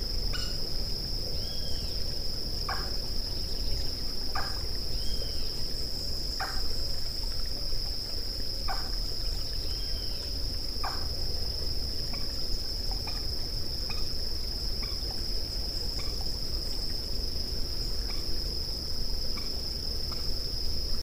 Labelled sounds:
Slaty-breasted Wood Rail (Aramides saracura)
- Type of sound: alarm call